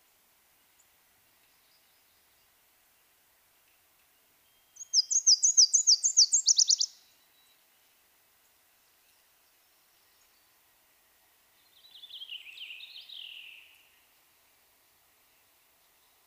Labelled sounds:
Nashville Warbler (Leiothlypis ruficapilla)
- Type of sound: song